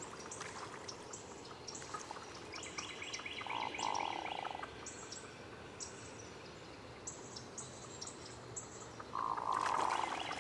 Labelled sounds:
Hooded Merganser (Lophodytes cucullatus)
- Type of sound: call